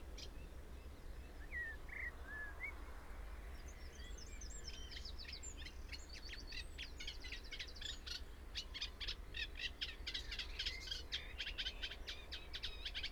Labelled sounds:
Eurasian Reed Warbler (Acrocephalus scirpaceus)
- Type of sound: song